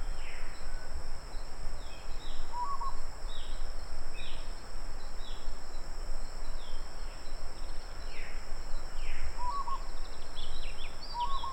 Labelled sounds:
Peaceful Dove (Geopelia placida)
- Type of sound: song